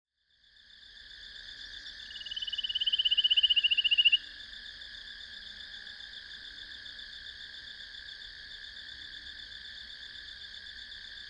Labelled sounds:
Rufous Songlark (Cincloramphus mathewsi)
- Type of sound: song
- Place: Nombinnie Nature Reserve, New South Wales, Australia
- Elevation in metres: 160
- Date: 2021-10-06 18:30